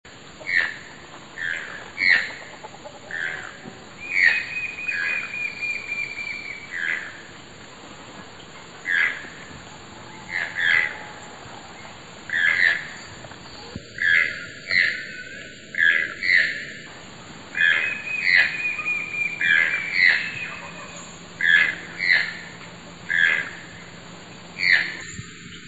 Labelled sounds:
Channel-billed Toucan (Ramphastos vitellinus)
- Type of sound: song
- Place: Boraceia Biological Station, SP state, Brazil
- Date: 1993-08-04